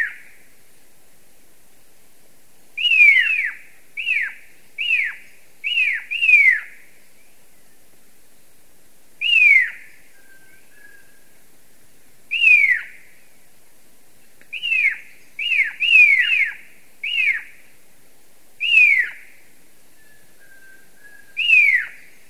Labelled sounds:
Ocellated Tapaculo (Acropternis orthonyx)
- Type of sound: call